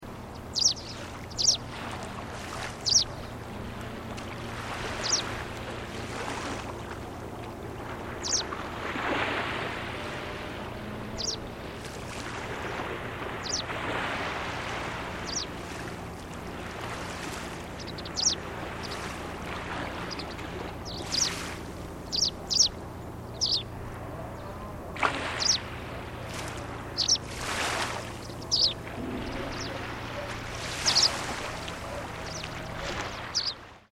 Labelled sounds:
White Wagtail (Motacilla alba)
- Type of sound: call
- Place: Praia de Broña, Outes, A Coruña, Galicia, Spain
- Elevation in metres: 10
- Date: 2021-11-19 18:00
- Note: Chizzik call from Two birds on the seashore